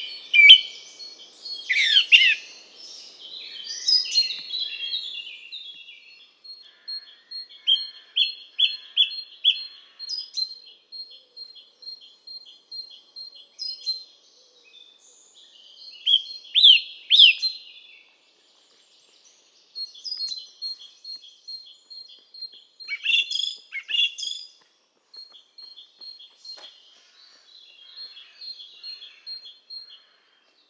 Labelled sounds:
Song Thrush (Turdus philomelos)